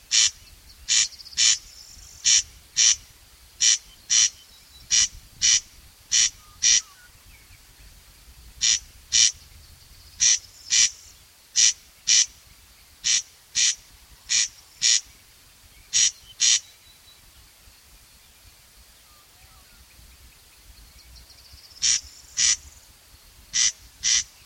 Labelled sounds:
Corn Crake (Crex crex)
- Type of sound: song